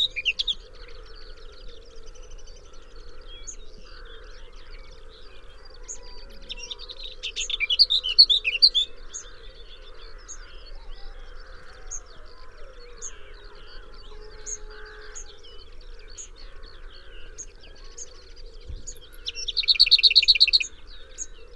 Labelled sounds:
Lesser Whitethroat (Curruca curruca)
- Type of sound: song